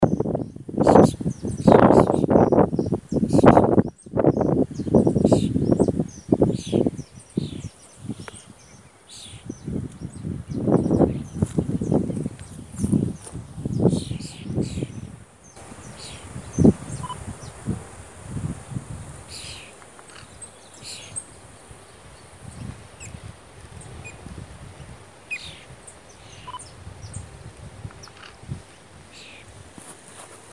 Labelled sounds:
Common Starling (Sturnus vulgaris)
- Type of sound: call
- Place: Santa Vitoria do Palmar meteorite, Santa Vitória do Palmar, Rio Grande do Sul, Brazil
- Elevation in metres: 20
- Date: 2016-12-07 18:30
- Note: Bando com cinco espécimes pousados em capão de eucaliptos. Se alimentavam no solo em campo nativo onde há manejo de gado bovino e presença de capões de eucaliptos. Registrados nos dias 07 e 08 de Dezembro de 2016 no mesmo local. Os espécimes foram fotografados e filmados